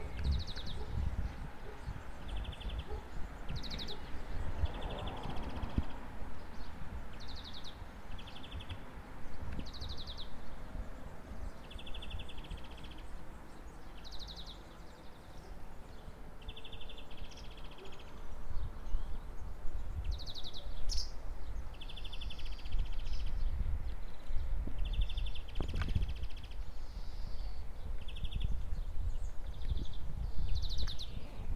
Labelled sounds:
European Greenfinch (Chloris chloris)
- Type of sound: song
- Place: Tarragonès (near Cambrils), Tarragona, Catalunya, Spain
- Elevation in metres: 30
- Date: 2020-05-15 08:30